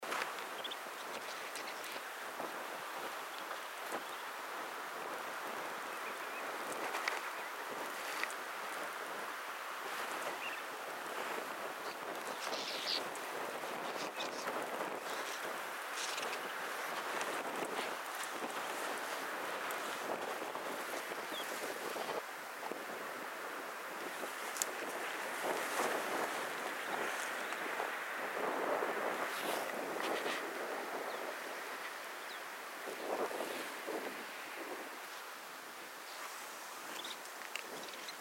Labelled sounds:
Snow Bunting (Plectrophenax nivalis)
- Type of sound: call, flight call
- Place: Schiermonnikoog, Schiermonnikoog, Friesland, Netherlands
- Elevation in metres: 0
- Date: 2022-10-15 16:30
- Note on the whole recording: flock of 62 individuals foraging on the beach under windy conditions